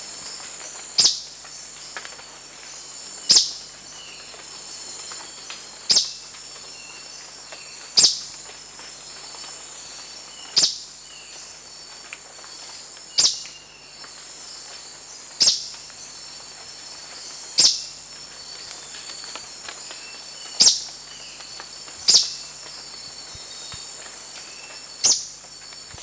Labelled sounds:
Dusky Leaftosser (Sclerurus obscurior)
- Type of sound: call
- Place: Playa de Oro, Esmeraldas Province, Ecuador
- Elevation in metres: 160
- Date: 2001-04-11 00:00